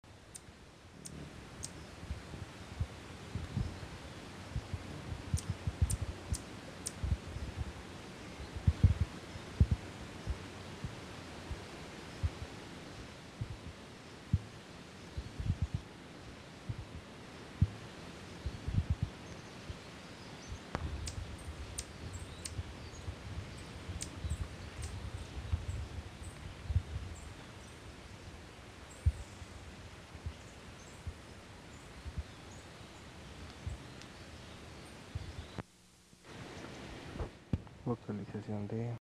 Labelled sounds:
Longuemare's Sunangel (Heliangelus clarisse)
- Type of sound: song
- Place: Fusagasuga, Vereda San Miguel, cerca al nacimiento del rio Chocho, Colombia
- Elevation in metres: 2510
- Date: 2006-12-12 7:25